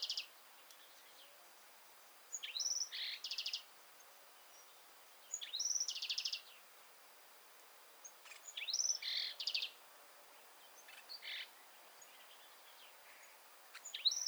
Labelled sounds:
Black-throated Sparrow (Amphispiza bilineata)
- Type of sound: song